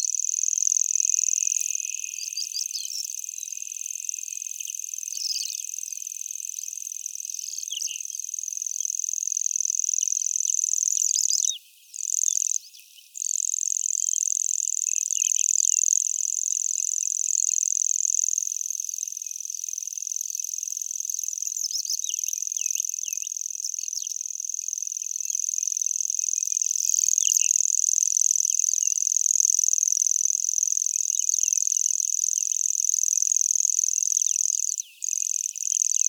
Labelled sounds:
Common Grasshopper Warbler (Locustella naevia)
- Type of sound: song